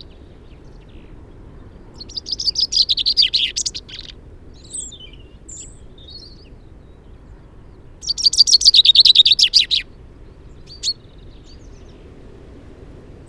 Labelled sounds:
Common Chaffinch (Fringilla coelebs)